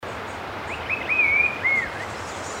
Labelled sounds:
Rufous-browed Peppershrike (Cyclarhis gujanensis)
- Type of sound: song
- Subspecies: virenticeps
- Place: Bosque Cachil, Peru
- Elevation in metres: 2500
- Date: 2010-07-09 07:30
- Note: natural vocalization. bird not observed